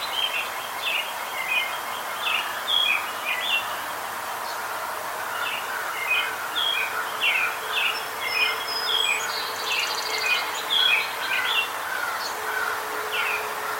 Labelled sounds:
Song Sparrow (Melospiza melodia)
- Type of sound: song